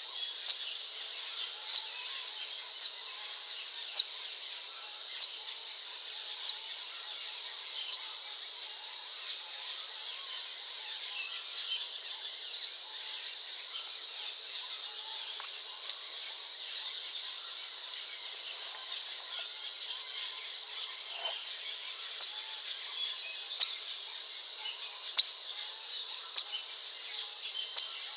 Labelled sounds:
Scaly-breasted Cupwing (Pnoepyga albiventer)